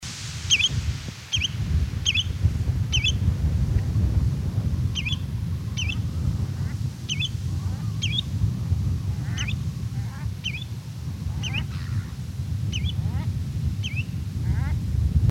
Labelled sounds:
Spotted Redshank (Tringa erythropus)
- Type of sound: flight call
- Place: Tipperne, Denmark
- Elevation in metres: 0
- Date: 1982-07-24